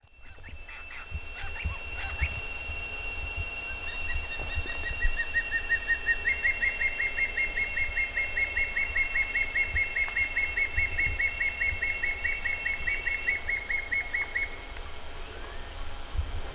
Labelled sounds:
Great Black Hawk (Buteogallus urubitinga)
- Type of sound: call
- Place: Reserva Biologica do Gurupi, Brazil
- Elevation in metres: 190
- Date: 2017-12-10 16:30